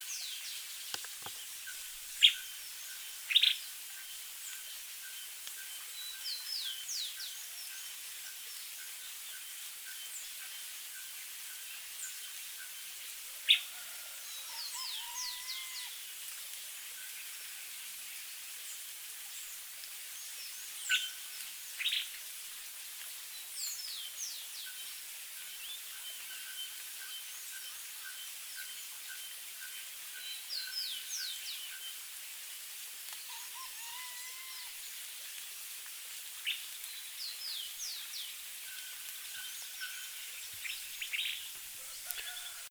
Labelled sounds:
Olivaceous Elaenia (Elaenia mesoleuca)
- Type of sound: song
- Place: Estação Ecológica de Bananal, Bananal, São Paulo, Brazil
- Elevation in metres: 1400
- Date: 2012-11-04 08:05